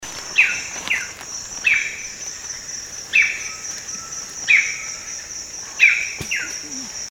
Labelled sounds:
White-shouldered Antbird (Percnostola melanoceps)
- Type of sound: song
- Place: El Diamante de las Aguas, San José del Guaviare, Guaviare, Colombia
- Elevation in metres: 220
- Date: 2013-08-01 07:00